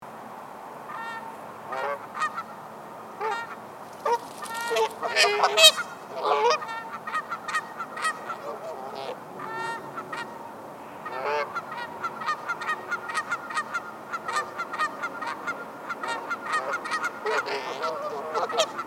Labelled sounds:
Canada Goose (Branta canadensis)
- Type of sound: call
- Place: Powderhorn Park, Minneapolis, Hennepin, Minnesota, United States
- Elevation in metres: 260
- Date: 2013-03-28 06:37
- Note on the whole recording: Two pairs of early-returning geese on the ice of a still-frozen lake in an urban park. The closest pair was approximately 10m away, the other pair about 30m. One member of the nearby pair (presumably the female) was mostly silent and was sitting down on the ice for most of the recording. The other goose (presumably the male) was doing most of the vocalizing. Periodically he would give a grating crescendo call with a loud finish (e.g. heard clearly at 3:04.5, but present throughout the recording). While doing this call, he would throw his head back, pointed up to the sky. Immediately after these calls, he generally would nip at the back or neck of the other member of the pair. Calls from a member of the other pair (presumably the male) in the background, slowly getting closer. One member of each pair had been observed fighting eachother several minutes before. Airplane interlude about halfway through the recording. Light filtering below 400Hz